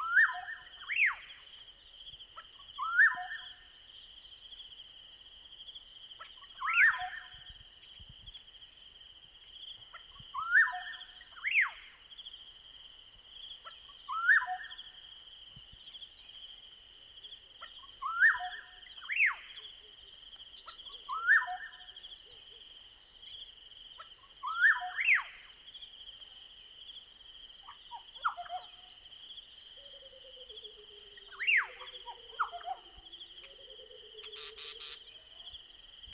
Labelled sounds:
Black-headed Oriole (Oriolus larvatus)
- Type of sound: song